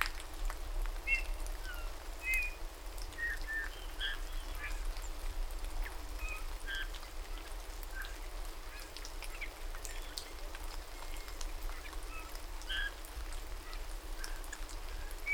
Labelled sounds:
Eurasian Bullfinch (Pyrrhula pyrrhula)
- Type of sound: song